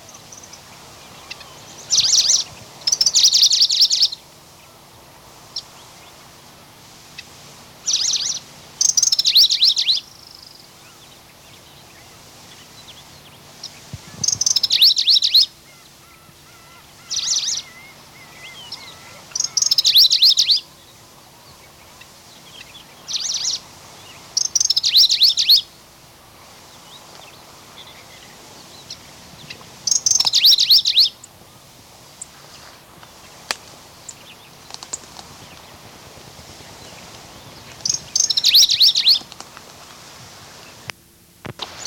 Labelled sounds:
Styan's Grasshopper Warbler (Helopsaltes pleskei)
- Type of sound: song